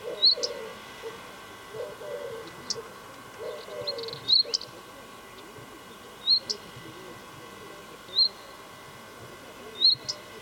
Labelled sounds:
Common Redstart (Phoenicurus phoenicurus)
- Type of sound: call
- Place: Province de Boulemane, Fès-Meknès, Morocco
- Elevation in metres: 950
- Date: 2020-03-28 09:55